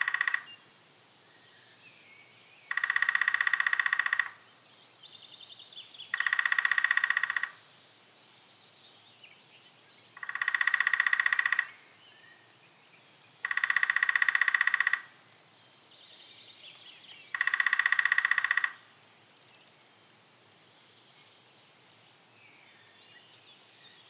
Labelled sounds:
Lesser Spotted Woodpecker (Dryobates minor)
- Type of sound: drumming